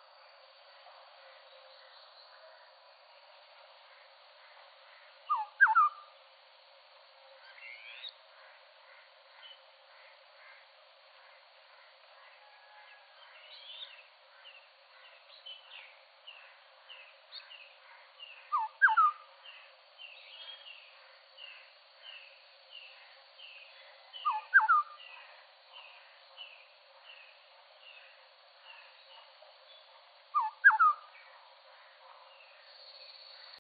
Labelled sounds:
Black-hooded Oriole (Oriolus xanthornus)